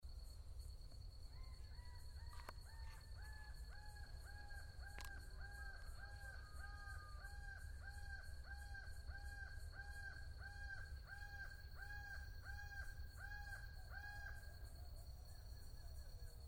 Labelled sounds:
Laughing Falcon (Herpetotheres cachinnans)
- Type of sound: song
- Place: Bragança Paulista, Atibaia, São Paulo, Brazil
- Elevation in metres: 850
- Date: 2014-02-06 06:30